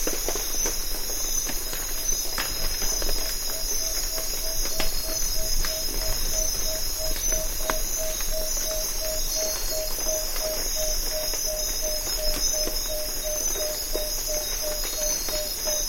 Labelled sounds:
Tawny-bellied Screech Owl (Megascops watsonii)
- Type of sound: song